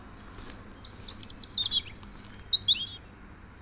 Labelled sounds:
European Robin (Erithacus rubecula)
- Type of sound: song
- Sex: male
- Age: adult
- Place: Suedsee, Laupheim, Biberach, Tübingen, Baden-Württemberg, Germany
- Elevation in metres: 500
- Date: 2023-04-14 11:30
- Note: Bird singing from a bush in a small forest. High-Pass-filtered with frequency 500 Hz and roll-off 6 dB